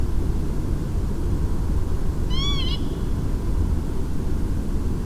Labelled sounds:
Northern Lapwing (Vanellus vanellus)
- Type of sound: nocturnal flight call
- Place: Pinneberg (near Elmshorn), Schleswig-Holstein, Germany
- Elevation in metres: 10
- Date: 2019-09-23 01:00